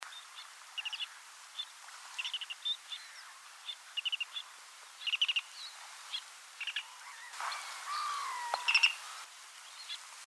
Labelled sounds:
Ruddy Turnstone (Arenaria interpres)
- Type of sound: call, flight call
- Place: Świnoujście, West Pomeranian Voivodeship, Poland
- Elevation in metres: 0
- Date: 2021-08-12 09:00